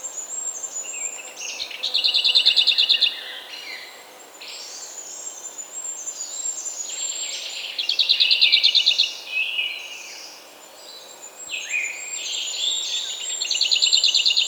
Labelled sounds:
Lesser Whitethroat (Curruca curruca)
- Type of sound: song